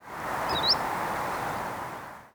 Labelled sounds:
Green Sandpiper (Tringa ochropus)
- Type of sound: flight call
- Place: Luz de Tavira, Tavira, Faro, Portugal
- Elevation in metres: 0
- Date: 2023-01-19 17:50